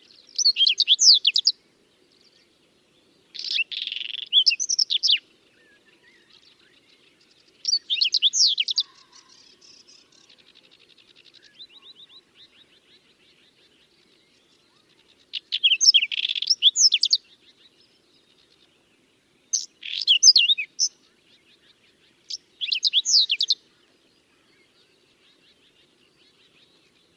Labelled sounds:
Whinchat (Saxicola rubetra)
- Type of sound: song